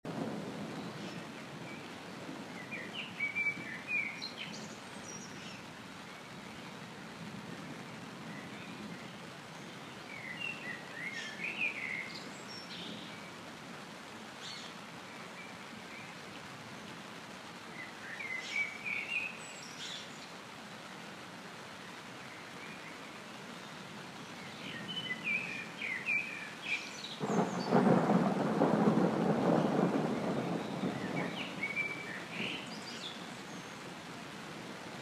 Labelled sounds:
Common Blackbird (Turdus merula)
- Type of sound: song
- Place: Flora und Botanischer Garten Köln (near Köln), Köln, Nordrhein-Westfalen, Germany
- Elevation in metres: 50
- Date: 2018-05-16 20:00
- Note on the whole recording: a longer recording of a sigle Turdus merula (Black bird, Amsel) sitting on top of a building in a park area. After a while a heavy thunder storm and rain starts and the bird continues with the beautiful melancholic (human judgement) song